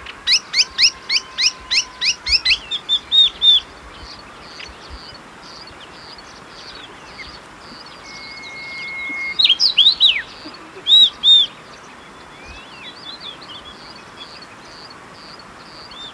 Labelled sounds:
Brown Parrotbill (Cholornis unicolor)
- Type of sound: call